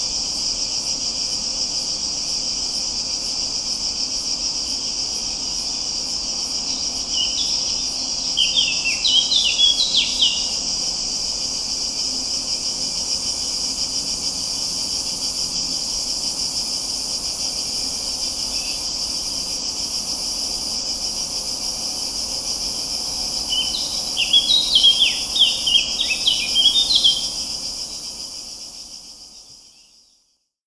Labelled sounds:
Eurasian Blackcap (Sylvia atricapilla)
- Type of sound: song